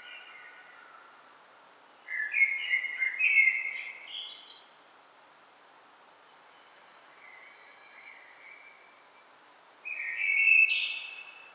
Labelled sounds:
Common Blackbird (Turdus merula)
- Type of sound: song